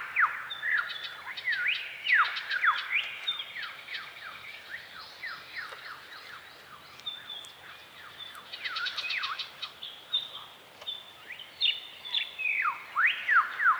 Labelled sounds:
Superb Lyrebird (Menura novaehollandiae)
- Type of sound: song